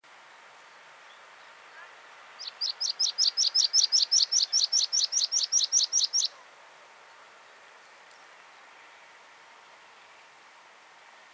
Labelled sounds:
Meadow Pipit (Anthus pratensis)
- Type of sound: song
- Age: adult
- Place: Rheinaue Worringen, Germany
- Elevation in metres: 40
- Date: 2021-06-13 09:33